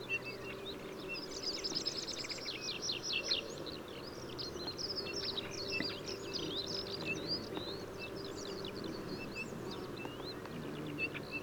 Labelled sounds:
Tree Pipit (Anthus trivialis)
- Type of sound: song